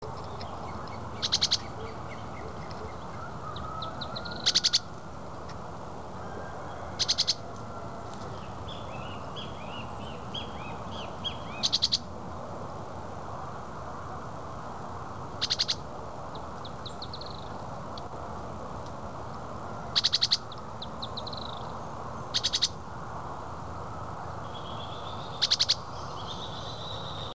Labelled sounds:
Spix's Spinetail (Synallaxis spixi)
- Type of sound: call
- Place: near Arroio Santa Bárbara - Pelotas, Rio Grande do Sul, Brazil
- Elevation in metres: 12
- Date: 2007-06-17 09:27